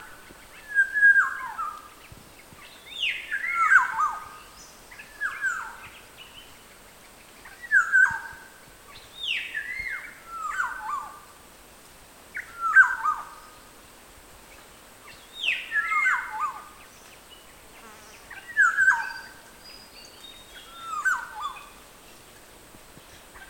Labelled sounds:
Maroon Oriole (Oriolus traillii)
- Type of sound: song
- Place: KM21 Ridge Trail, Doi Angkhang, Chiang Mai, Thailand
- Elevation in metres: 1600
- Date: 2014-03-01 10:30
- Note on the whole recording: Two birds high up in trees, on evergreen slope with bamboo, below km 21. Probably territorial conflict, as no play-back was used